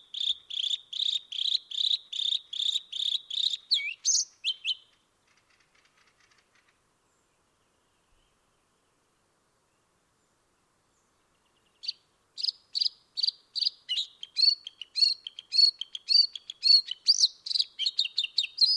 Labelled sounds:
Bluethroat (Luscinia svecica)
- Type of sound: song